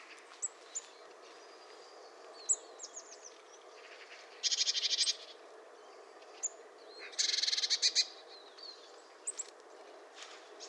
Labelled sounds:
Eurasian Blue Tit (Cyanistes caeruleus)
- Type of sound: call, flight call
- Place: Dampierre-en-Yvelines, Yvelines, Île-de-France, France
- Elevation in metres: 100
- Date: 2020-01-25 09:00